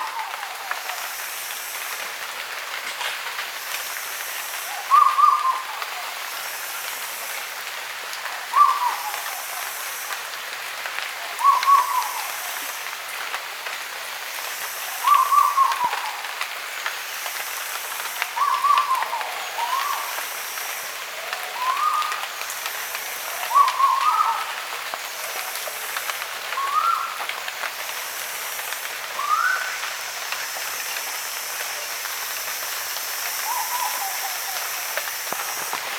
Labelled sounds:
Black-billed Koel (Eudynamys melanorhynchus)
- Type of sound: call